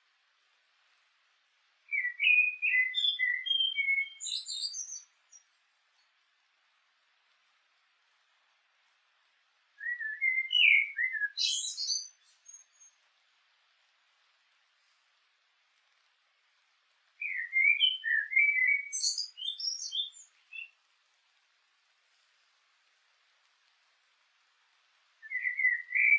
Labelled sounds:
Common Blackbird (Turdus merula)
- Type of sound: song